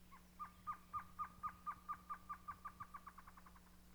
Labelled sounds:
Great Antshrike (Taraba major)
- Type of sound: song
- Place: Las Cuevas Research Station, Belize
- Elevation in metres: 600
- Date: 2000-01-01 10:00
- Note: Old recording I made at Las Cuevas Research Station. I do not have notes available on the exact date, time, what the bird was doing, etc